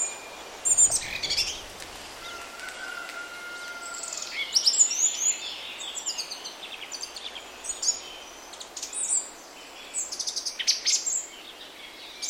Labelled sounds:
Song Thrush (Turdus philomelos)